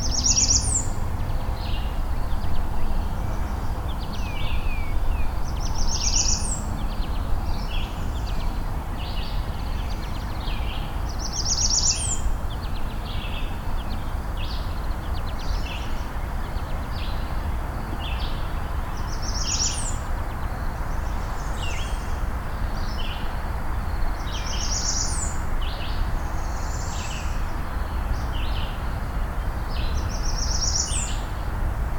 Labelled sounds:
American Redstart (Setophaga ruticilla)
- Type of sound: song